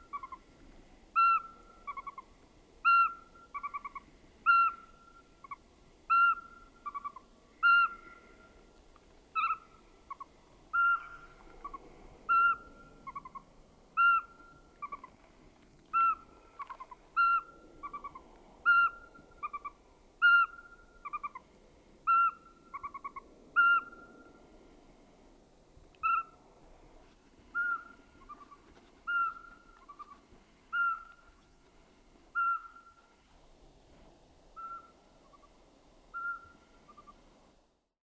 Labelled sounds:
Eurasian Pygmy Owl (Glaucidium passerinum)
- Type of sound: song